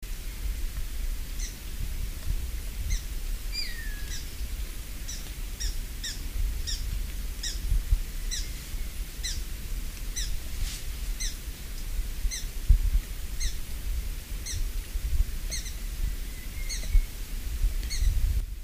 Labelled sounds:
Brazilian Ruby (Clytolaema rubricauda)
- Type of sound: call
- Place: RPPN Prima Luna, Nova Trento, Santa Catarina, Brazil
- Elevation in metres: 900
- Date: 2010-02-11 14:05